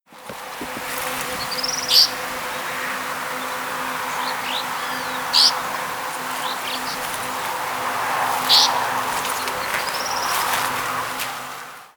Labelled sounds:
White-winged Swallow (Tachycineta albiventer)
- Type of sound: call
- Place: Marais Leblond, Cayenne, French Guiana
- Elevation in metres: 20
- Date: 2020-06-26 14:00